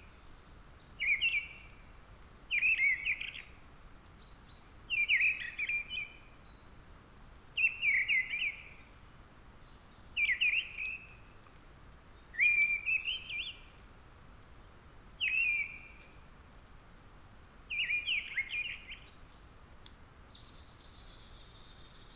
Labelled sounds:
Mistle Thrush (Turdus viscivorus)
- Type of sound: song